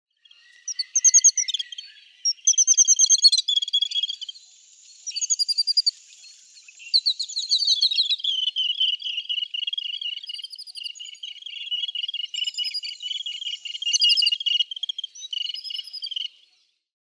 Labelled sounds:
Yellow-billed Babbler (Argya affinis)
- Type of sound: call
- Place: Mysore-Ooty Rooad, The Nilgiris County, Tamil Nadu, India
- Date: 2017-04-18 8:00